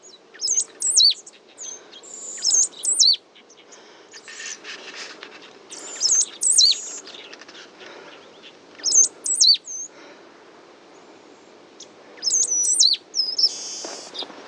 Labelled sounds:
Pampa Finch (Embernagra platensis)
- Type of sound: song
- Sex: male
- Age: adult
- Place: Pouso Redondo, Santa Catarina, Brazil
- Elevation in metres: 360
- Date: 2022-07-07 09:00